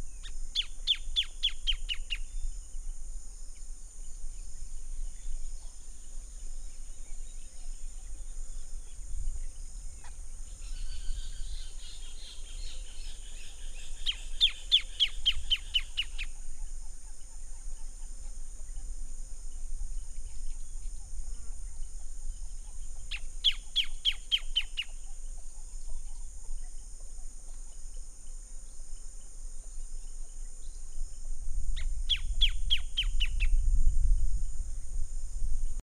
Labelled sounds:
Greater Thornbird (Phacellodomus ruber)
- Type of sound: Short Song